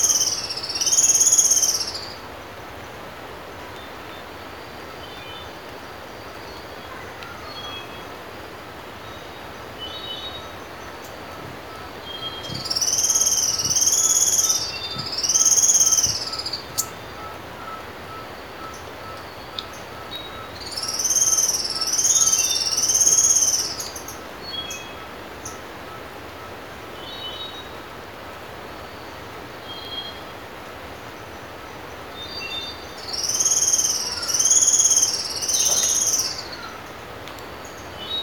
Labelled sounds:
Moss-backed Tanager (Bangsia edwardsi)
- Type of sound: song